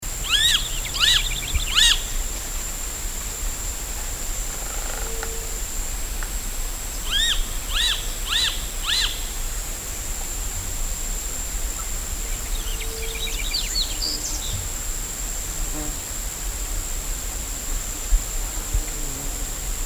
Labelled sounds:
Roadside Hawk (Rupornis magnirostris)
- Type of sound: call
- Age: juvenile
- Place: Altos, Piaui, Brazil
- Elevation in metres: 220
- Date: 1998-03-08 10:44
- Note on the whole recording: immature bird perched on tree stump